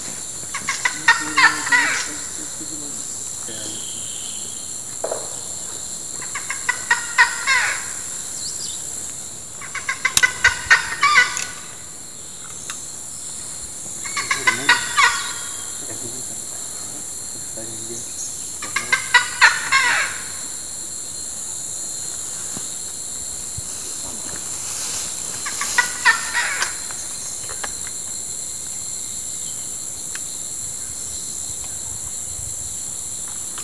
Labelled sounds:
Red-throated Caracara (Ibycter americanus)
- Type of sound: song
- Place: Los Chiles, Provincia de Alajuela, Costa Rica
- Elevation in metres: 50
- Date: 2018-05-23 08:00